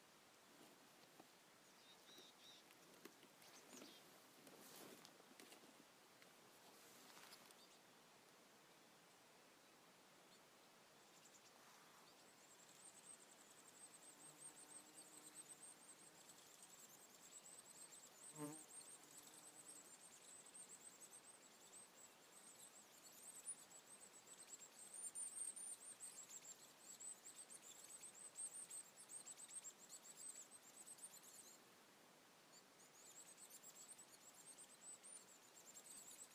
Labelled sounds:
Mountain Chickadee (Poecile gambeli)